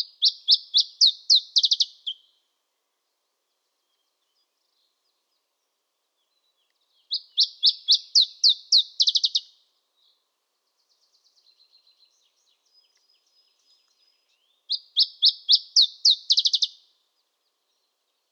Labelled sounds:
Iberian Chiffchaff (Phylloscopus ibericus)
- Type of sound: song